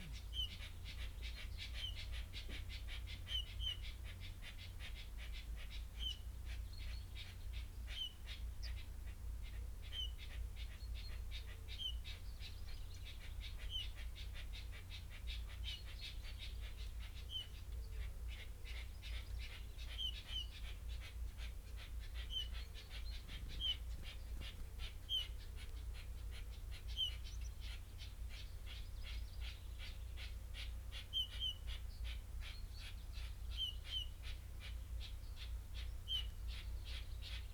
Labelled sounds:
Eurasian Bullfinch (Pyrrhula pyrrhula)
- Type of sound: call